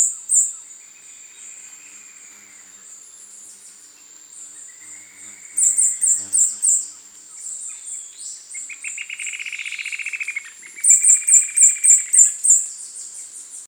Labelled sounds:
Bahia Antwren (Herpsilochmus pileatus)
- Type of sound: song